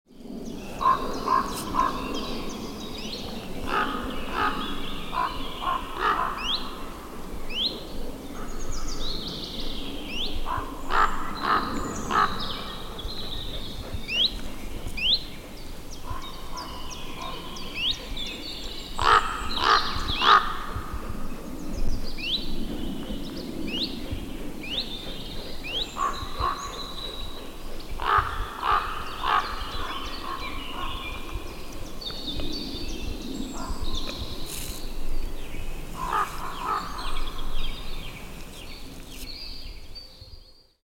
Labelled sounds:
Northern Raven (Corvus corax)
- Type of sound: call
- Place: Margencel, Jouvernex (Haute-Savoie), France
- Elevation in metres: 460
- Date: 2013-04-21